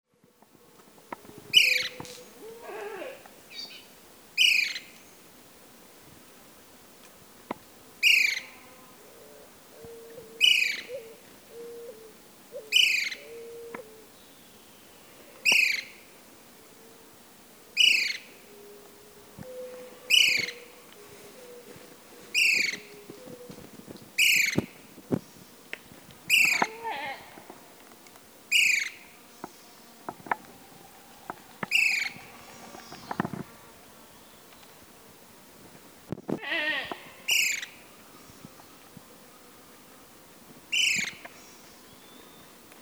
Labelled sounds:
Streak-headed Woodcreeper (Lepidocolaptes souleyetii)
- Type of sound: drumming, song
- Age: adult
- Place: Reserva Natural La Ceiba (Zapotillo - Loja) Malvas, Ecuador
- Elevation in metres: 260
- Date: 2017-03-10 10:00